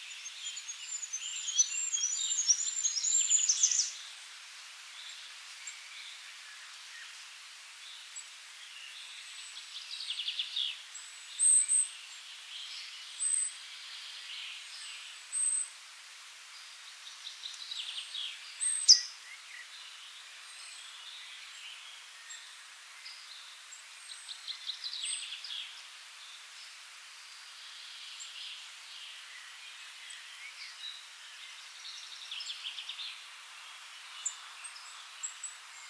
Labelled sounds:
Goldcrest (Regulus regulus)
- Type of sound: song